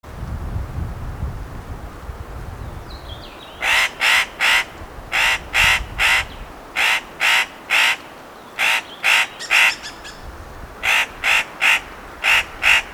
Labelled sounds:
Spotted Nutcracker (Nucifraga caryocatactes)
- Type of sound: alarm call, call
- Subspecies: macrorhynchos
- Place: Momskiy Natsional'nyy Ulus, Sakha Republic, Russian Federation
- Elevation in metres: 420
- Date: 2021-06-17 07:30